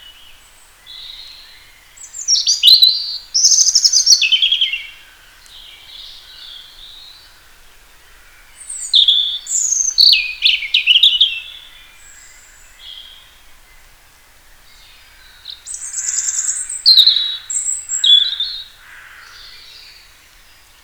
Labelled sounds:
European Robin (Erithacus rubecula)
- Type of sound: song
- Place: Northaw, Herts, United Kingdom
- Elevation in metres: 120
- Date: 2023-05-27 08:40